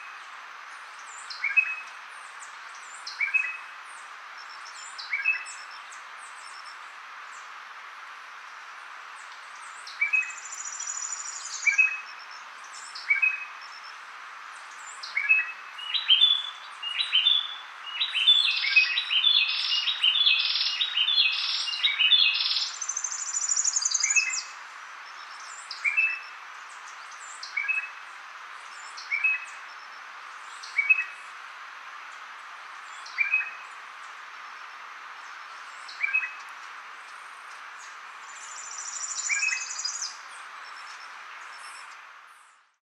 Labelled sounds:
Grey-breasted Wood Wren (Henicorhina leucophrys)